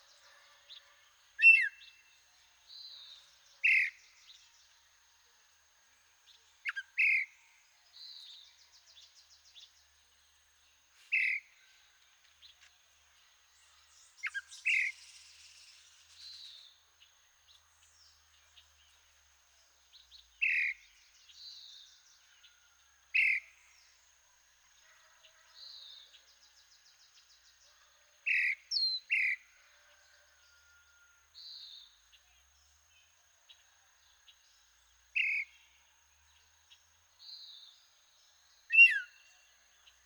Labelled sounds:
Blue Mockingbird (Melanotis caerulescens)